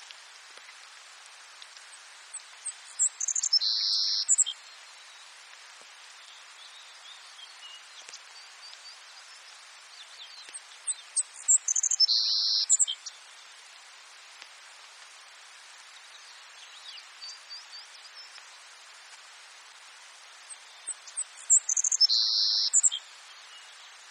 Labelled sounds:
Savannah Sparrow (Passerculus sandwichensis)
- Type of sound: song